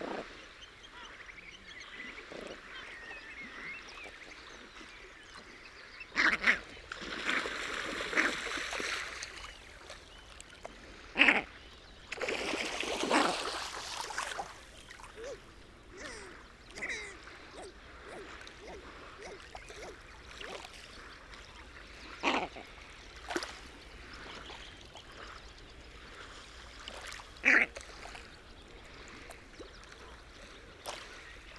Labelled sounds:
Red-breasted Merganser (Mergus serrator)
- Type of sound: song
- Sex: female, male
- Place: Stora Karlsö, Gotland, Sweden
- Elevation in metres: 30
- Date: 2019-06-04 19:00